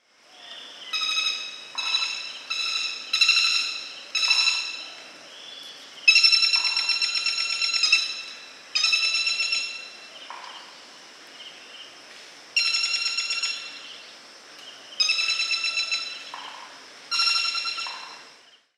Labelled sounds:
Greater Flameback (Chrysocolaptes guttacristatus)
- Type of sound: call
- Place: Chitwan National Park, Narayani, Central Region, Nepal
- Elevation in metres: 190
- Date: 2012-03-30 08:30